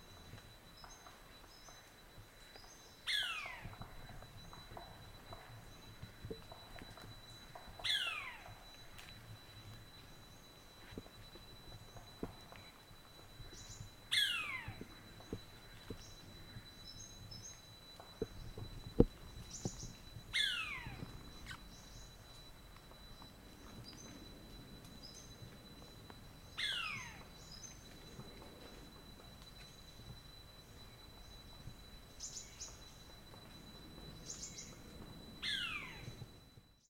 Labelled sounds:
Bar-bellied Pitta (Hydrornis elliotii)
- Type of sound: call